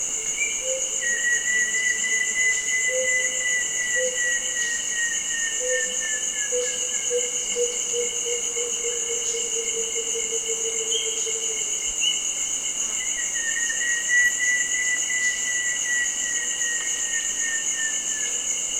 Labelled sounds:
Chocolate-backed Kingfisher (Halcyon badia)
- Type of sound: song
- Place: Ankasa NP Ghana, Ghana
- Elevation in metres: 40
- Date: 2018-02-07 09:00